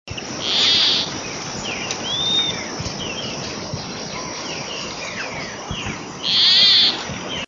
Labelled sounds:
Peruvian Plantcutter (Phytotoma raimondii)
- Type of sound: call
- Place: Peru Bosque de Pómac, north of Chiclayo, Lambayeque, Peru
- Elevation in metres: 100
- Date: 2007-01-05 16:00